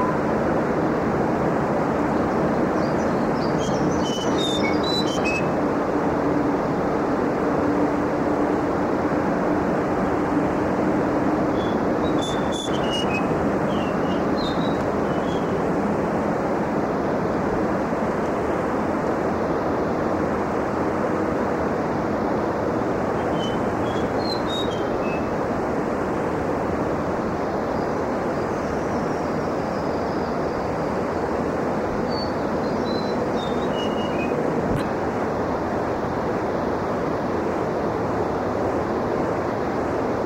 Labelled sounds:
Lesser Ground Robin (Amalocichla incerta)
- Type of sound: song